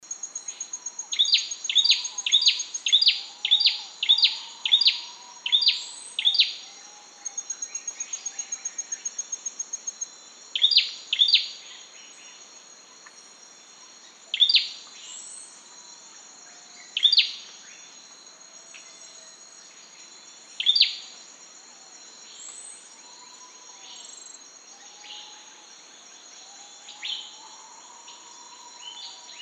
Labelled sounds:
Ashy Tailorbird (Orthotomus ruficeps)
- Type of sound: song
- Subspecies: concinnus
- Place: North Siberut, Kepulauan Mentawai, West Sumatra, Indonesia
- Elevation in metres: 50
- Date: 2019-08-24 06:13